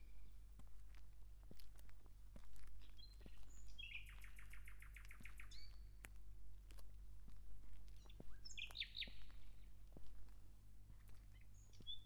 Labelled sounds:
Common Nightingale (Luscinia megarhynchos)
- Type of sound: song